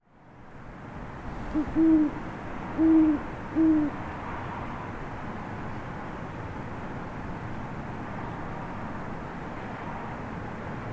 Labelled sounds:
Great Horned Owl (Bubo virginianus)
- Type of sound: song
- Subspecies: pallescens
- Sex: male
- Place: Camilla Blvd, Palo Verde neighborhood, Tucson, Arizona, United States
- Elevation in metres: 750
- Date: 2023-12-02 18:09
- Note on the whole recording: Calling from a tall eucalyptus in urban setting